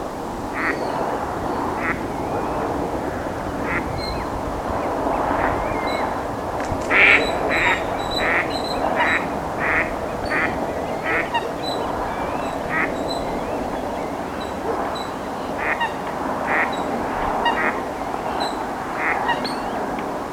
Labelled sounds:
Mallard (Anas platyrhynchos)
- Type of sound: alarm call